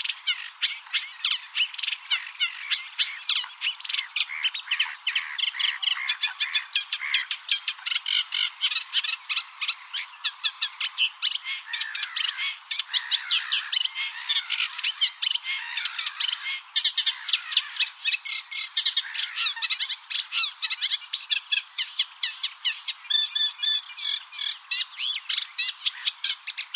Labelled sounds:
Eurasian Reed Warbler (Acrocephalus scirpaceus)
- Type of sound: song